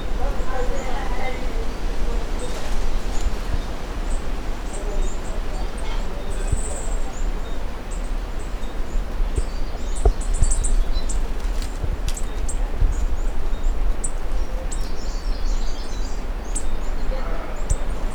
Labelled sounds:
Grey-crowned Tetraka (Xanthomixis cinereiceps)
- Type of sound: call